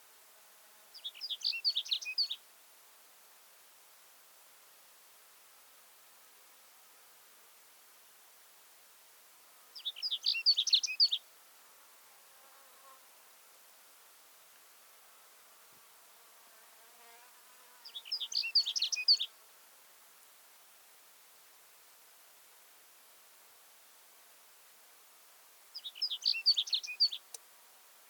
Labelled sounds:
Bell's Sparrow (Artemisiospiza belli)
- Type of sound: song